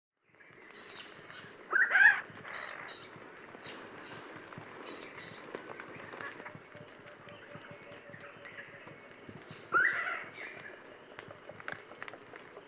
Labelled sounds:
African Pitta (Pitta angolensis)
- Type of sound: song
- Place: Mutulanganga area, Southern province, Zambia
- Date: 2017-12-06 09:30
- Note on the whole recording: Subsong and soft answering call of female